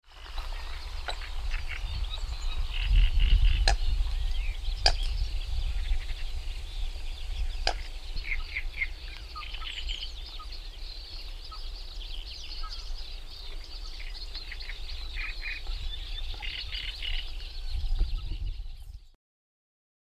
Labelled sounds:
Eurasian Coot (Fulica atra)
- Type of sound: call
- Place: Gmina Płośnica (near Gnojno), działdowski, warmińsko-mazurskie, Poland
- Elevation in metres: 150
- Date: 2018-07-05 08:00